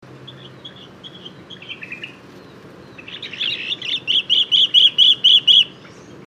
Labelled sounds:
Chestnut-headed Bee-eater (Merops leschenaulti)
- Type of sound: call
- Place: Gerokgak, Buleleng, Bali, Indonesia
- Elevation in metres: 1
- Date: 2009-07-26 16:00
- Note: Birds perched in roadside vegetation in farmland, hawking insects. Recording equipment: Telinga Pro 7 Stereo Dat mic, Tascam HD P2